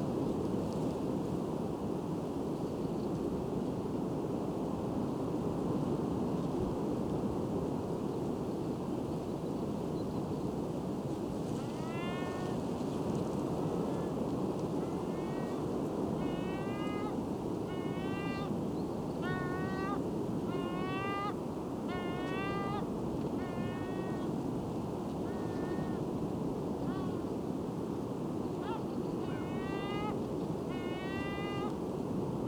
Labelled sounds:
Yellow-legged Gull (Larus michahellis)
- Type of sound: flight call